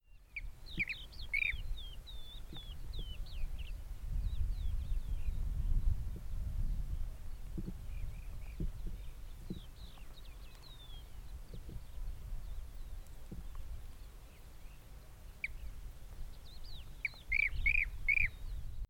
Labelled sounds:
Blue-cheeked Bee-eater (Merops persicus)
- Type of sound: call
- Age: adult
- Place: Al Qudra Lake, United Arab Emirates
- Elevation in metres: 70
- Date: 2019-11-01 11:30
- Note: Single bird perched on edge of field calling naturally. Exact location has been shifted somewhat as the site involved is rather sensitive